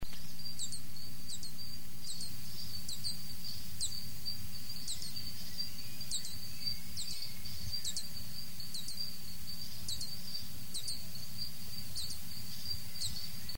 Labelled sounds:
Versicolored Emerald (Chrysuronia versicolor)
- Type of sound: song
- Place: Boraceia Biological Station, SP state, Brazil
- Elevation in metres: 890